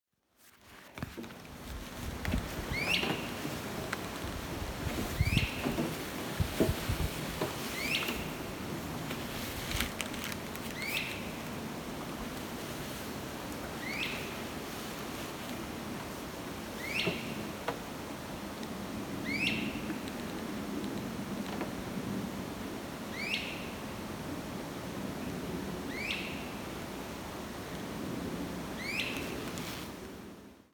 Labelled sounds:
Great Crested Flycatcher (Myiarchus crinitus)
- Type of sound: call
- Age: adult
- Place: Corkscrew Swamp, Collier County, Florida, United States
- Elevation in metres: 10
- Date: 2020-01-10 9:02
- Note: natural vocalization 'reep' from the boardwalk, same as XC578521